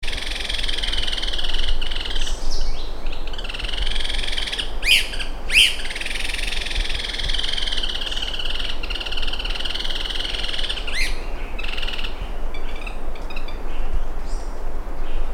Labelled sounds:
Pale-browed Treehunter (Cichlocolaptes leucophrus)
- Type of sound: song
- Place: Reserva Biológica do Tinguá, Nova Iguaçu, RJ, Brazil
- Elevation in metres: 280
- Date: 2019-09-30 11:00